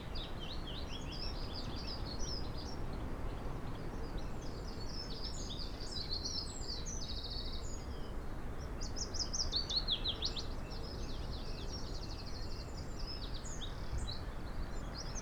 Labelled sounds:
Willow Warbler (Phylloscopus trochilus)
- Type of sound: song